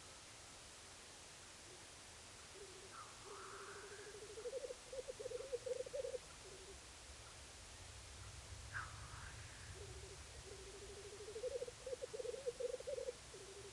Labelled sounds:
Black Grouse (Lyrurus tetrix)
- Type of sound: song